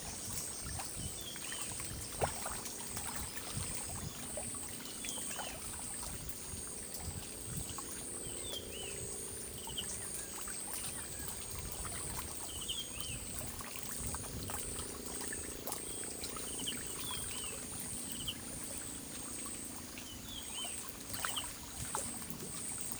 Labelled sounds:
Puff-throated Babbler (Pellorneum ruficeps)
- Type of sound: song
- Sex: male
- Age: adult
- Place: Song Phi Nong, Kaeng Krachan District, Phetchaburi, Thailand
- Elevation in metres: 110
- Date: 2023-11-25 06:34